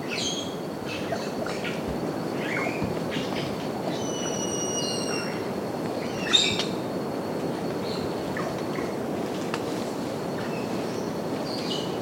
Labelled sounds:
Red-bellied Grackle (Hypopyrrhus pyrohypogaster)